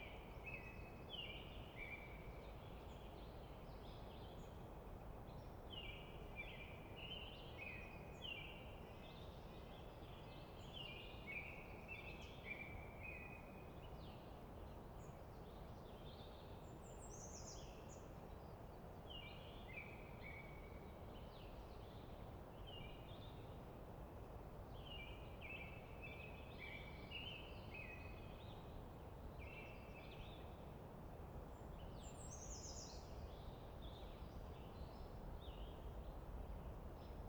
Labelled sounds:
American Yellow Warbler (Setophaga aestiva)
- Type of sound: song